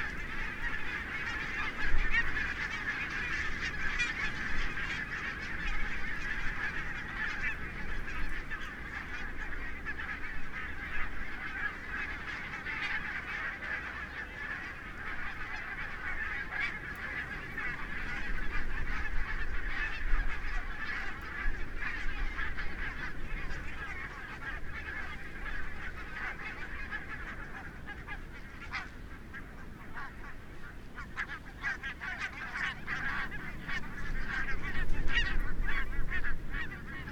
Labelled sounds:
Barnacle Goose (Branta leucopsis)